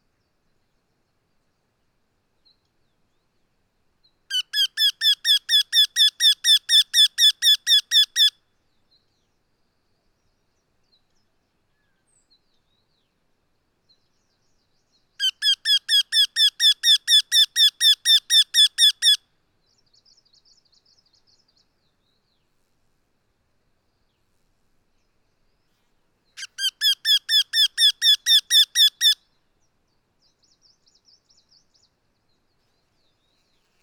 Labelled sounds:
Eurasian Wryneck (Jynx torquilla)
- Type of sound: song